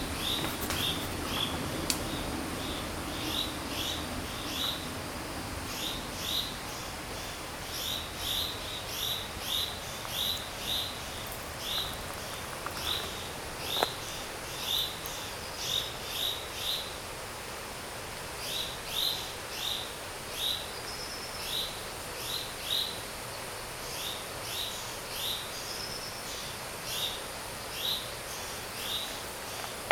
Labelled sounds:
Temminck's Babbler (Pellorneum pyrrogenys)
- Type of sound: alarm call
- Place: Mt Kinabalu Nr Park HQ Sabah, Malaysia
- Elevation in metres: 1563
- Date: 2018-03-31 15:30